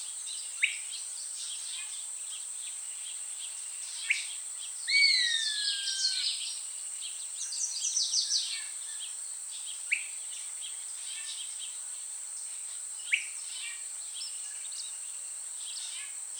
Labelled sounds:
Brown-crested Flycatcher (Myiarchus tyrannulus)
- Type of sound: call